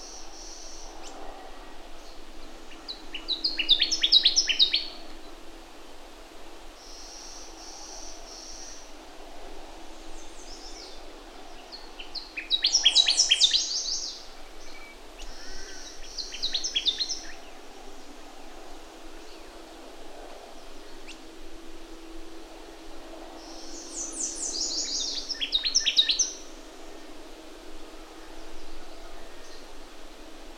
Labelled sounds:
Connecticut Warbler (Oporornis agilis)
- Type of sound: song